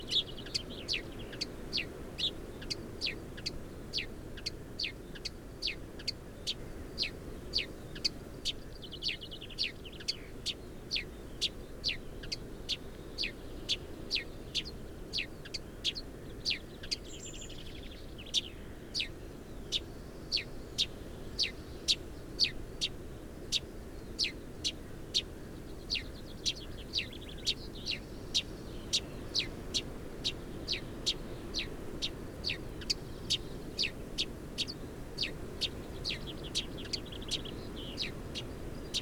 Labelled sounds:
Eurasian Tree Sparrow (Passer montanus)
- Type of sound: song
- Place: Ryedale District (near West Heslerton), North Yorkshire, England, United Kingdom
- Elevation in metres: 170
- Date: 2018-05-30 05:40